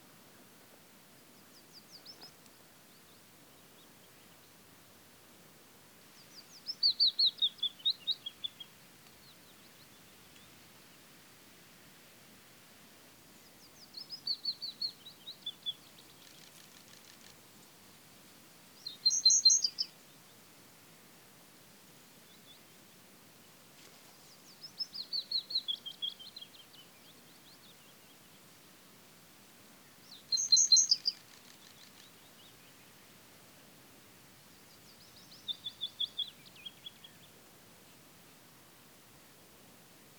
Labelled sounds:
Common Reed Bunting (Emberiza schoeniclus)
- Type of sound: song